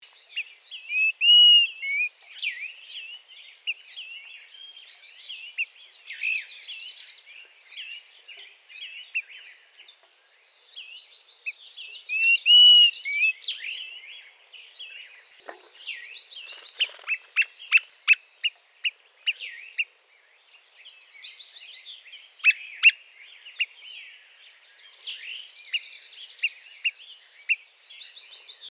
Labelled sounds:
Greater Pewee (Contopus pertinax)
- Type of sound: call, song
- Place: Reef Campground, Carr Canyon, Cochise Co., Arizona, United States
- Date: 2009-05-21 06:30
- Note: calls interspersed with a couple of partial day songs